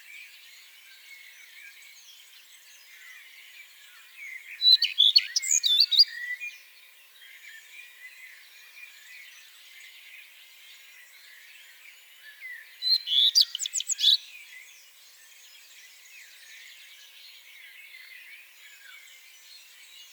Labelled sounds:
Common Redstart (Phoenicurus phoenicurus)
- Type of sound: song